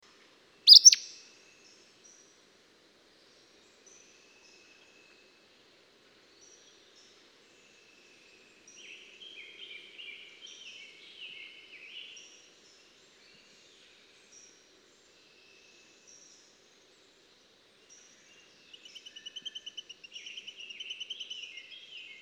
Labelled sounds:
Acadian Flycatcher (Empidonax virescens)
- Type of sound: call, song
- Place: Mississippi Township (near Snow Lake), Desha County, Arkansas, United States
- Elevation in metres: 40
- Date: 2016-05-09 09:00
- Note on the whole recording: bird heard singing in mid story. seen perched on horizontal branch. sang periodically for about 10 minutes before leaving the area